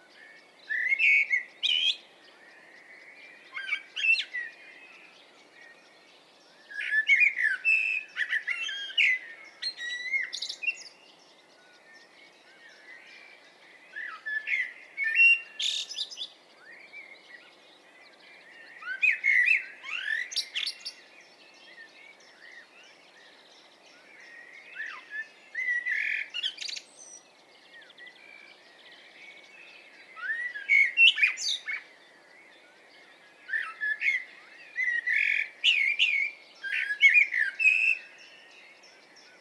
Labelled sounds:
Common Blackbird (Turdus merula)
- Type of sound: song